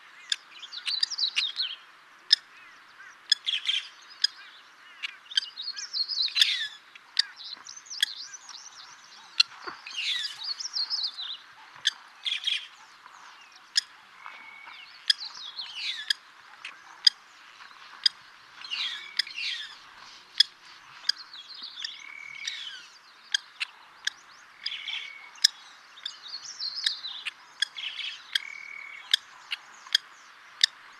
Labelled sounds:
Greater Kestrel (Falco rupicoloides)
- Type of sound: call